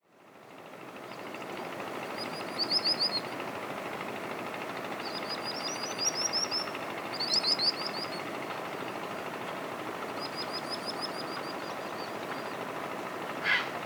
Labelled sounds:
Common Sandpiper (Actitis hypoleucos)
- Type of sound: call, flight call
- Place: Cabanas de Tavira (near Tavira), Tavira, Faro, Portugal
- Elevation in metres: 0
- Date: 2020-02-06 18:22